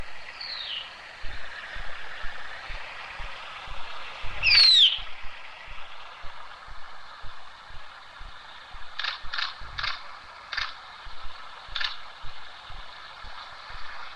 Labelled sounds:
Crimson-hooded Manakin (Pipra aureola)
- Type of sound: song
- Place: Bermúdez, Sucre, Venezuela
- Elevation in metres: 80
- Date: 2003-03-03 00:00